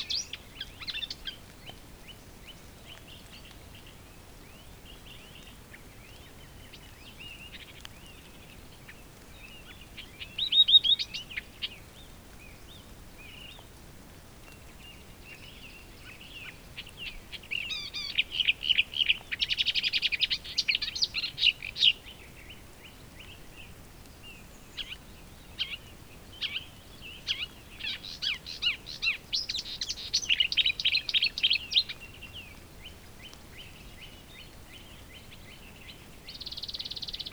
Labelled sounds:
Marsh Warbler (Acrocephalus palustris)
- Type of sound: dawn song